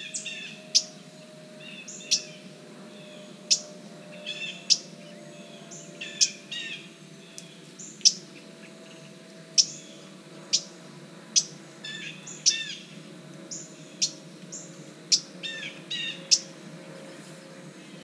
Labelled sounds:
Mourning Warbler (Geothlypis philadelphia)